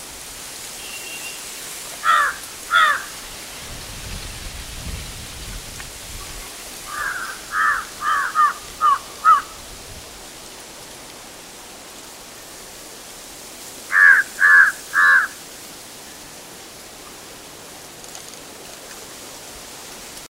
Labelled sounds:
Indian Jungle Crow (Corvus culminatus)
- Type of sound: call